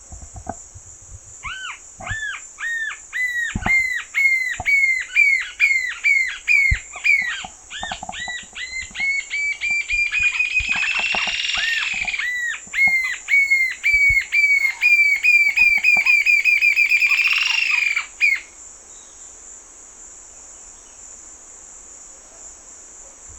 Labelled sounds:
Green-tailed Jacamar (Galbula galbula)
- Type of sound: song
- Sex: female, male
- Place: Caracaraí, Roraima, Brazil
- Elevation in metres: 100
- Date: 2016-01-19 08:00